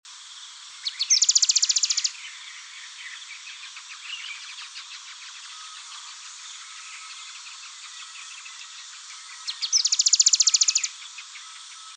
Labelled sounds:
Variable Sunbird (Cinnyris venustus)
- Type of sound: song
- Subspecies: falkensteini
- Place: Del Monte Estate (south), Thika, Kenya
- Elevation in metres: 1350
- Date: 2014-11-11 11:00